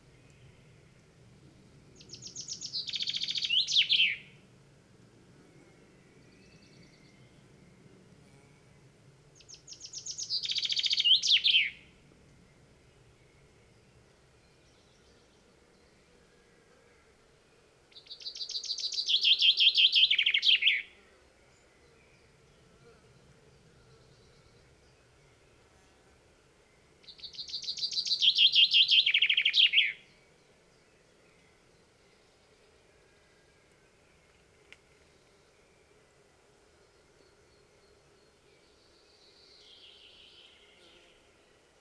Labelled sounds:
Common Chaffinch (Fringilla coelebs)
- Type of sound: song
- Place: Montclar, Alpes-de-Haute-Provence, Provence-Alpes-Côte d'Azur, France
- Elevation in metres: 1300
- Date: 2019-06-16 14:30